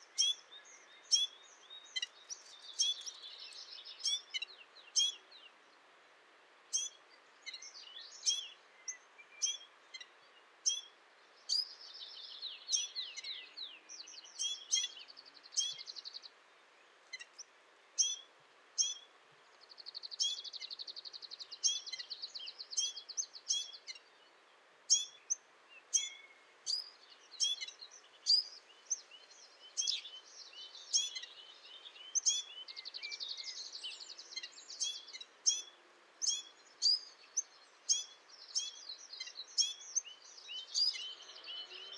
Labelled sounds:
Citril Finch (Carduelis citrinella)